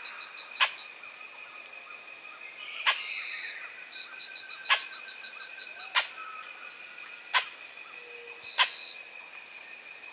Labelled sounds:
Peruvian Recurvebill (Syndactyla ucayalae)
- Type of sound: call